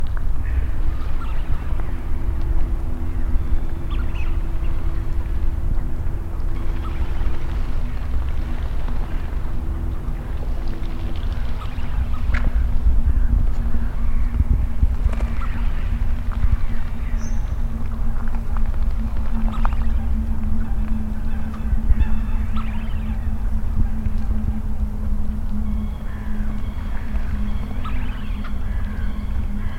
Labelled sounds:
Tufted Duck (Aythya fuligula)
- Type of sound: song
- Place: Kreuzlingen, Kreuzlingen, Thurgau, Switzerland
- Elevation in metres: 400
- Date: 2016-12-23 00:00